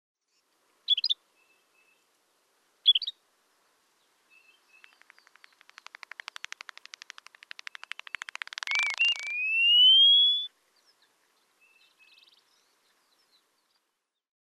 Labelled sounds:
Cape Clapper Lark (Mirafra apiata)
- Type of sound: song
- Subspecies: apiata
- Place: Den Berg, Clanwilliam, Western Cape, South Africa
- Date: 2017-09-23 09:30